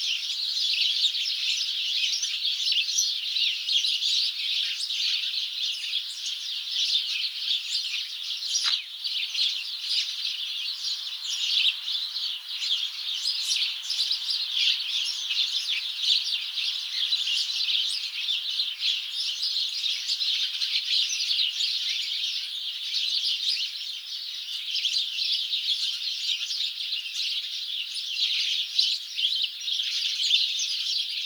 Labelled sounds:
House Sparrow (Passer domesticus)